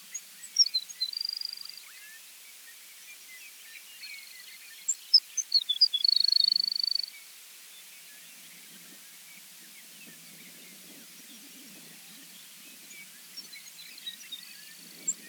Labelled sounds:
Baird's Sparrow (Centronyx bairdii)
- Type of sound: song